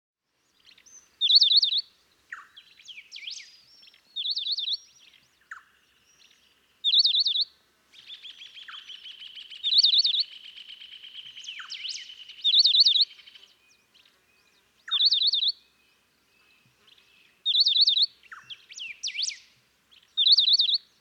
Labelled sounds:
Many-colored Chaco Finch (Saltatricula multicolor)
- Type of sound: song
- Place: San Jose de las Salinas, Córdoba, Argentina
- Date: 2013-10-25 08:00